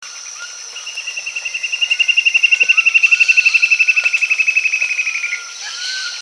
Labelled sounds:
White-browed Antbird (Myrmoborus leucophrys)
- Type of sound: song
- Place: Purus River, Boca do Acre, State of Amazonas, Brazil
- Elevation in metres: 150
- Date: 2017-06-25 07:30
- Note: FCF02170 - Fonoteca Casa da Floresta